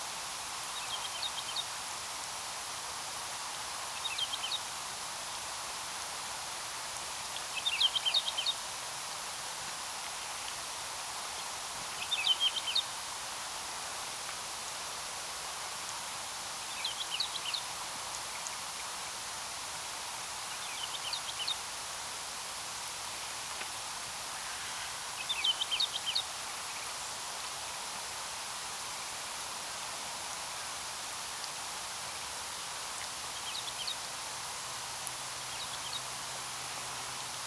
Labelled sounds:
Woodlark (Lullula arborea)
- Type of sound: call
- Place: Drenje Ščitarjevsko, Općina Velika Gorica, Zagrebačka županija, Croatia
- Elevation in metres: 100
- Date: 2024-01-28 10:00